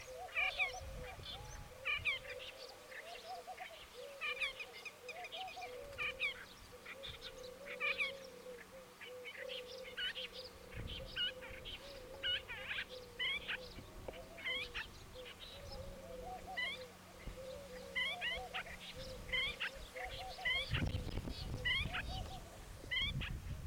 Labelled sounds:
Basra Reed Warbler (Acrocephalus griseldis)
- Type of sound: song